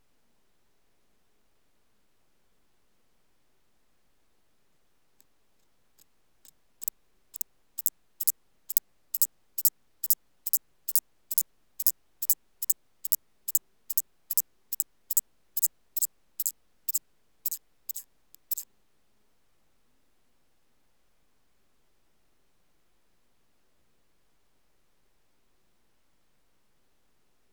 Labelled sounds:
Thyreonotus corsicus
- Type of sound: calling song
- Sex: male
- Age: adult
- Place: Provence, Maussane-les-Alpilles, France
- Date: 2019-06-20 22:22
- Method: studio recording